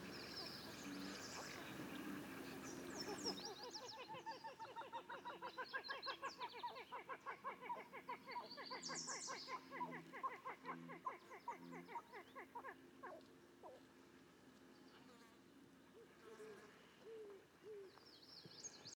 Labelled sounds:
Ruddy Duck (Oxyura jamaicensis)
- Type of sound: bubble display